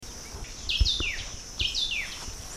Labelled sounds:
Chubb's Cisticola (Cisticola chubbi)
- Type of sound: song
- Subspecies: chubbi
- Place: Lugari Forest, Kakamega County, Kenya
- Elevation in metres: 1600
- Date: 2017-12-05 11:00